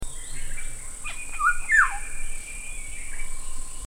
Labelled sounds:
Black-hooded Oriole (Oriolus xanthornus)
- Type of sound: song
- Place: India Digboi Oilfields, Assam, India
- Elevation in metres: 220
- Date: 2011-04-09 06:35